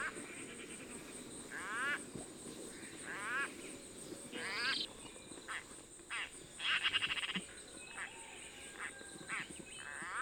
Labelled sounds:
Broad-billed Roller (Eurystomus glaucurus)
- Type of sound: call